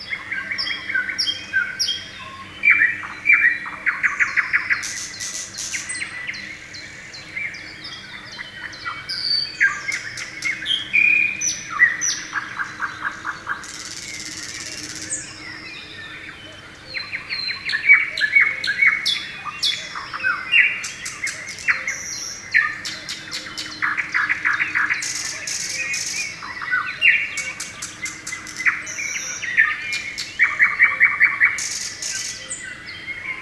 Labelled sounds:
Thrush Nightingale (Luscinia luscinia)
- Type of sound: song